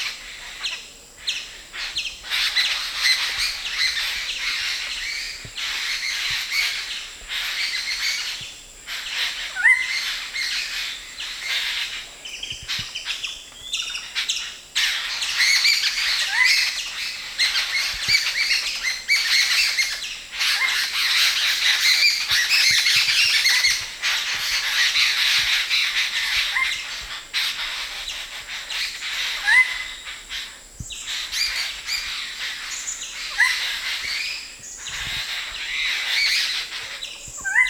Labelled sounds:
Jungle Babbler (Argya striata)
- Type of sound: call